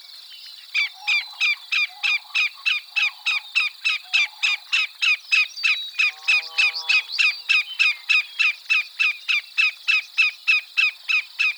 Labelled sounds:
Greater Yellowlegs (Tringa melanoleuca)